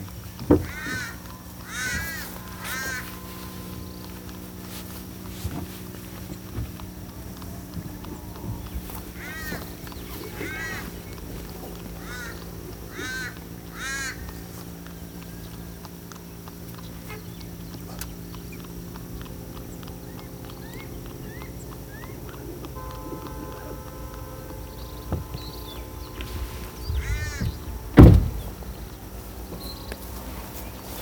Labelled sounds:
Cuban Palm Crow (Corvus minutus)
- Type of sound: call
- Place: Jimaguayú, Camagüey, Cuba
- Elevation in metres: 130
- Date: 2017-03-29 08:09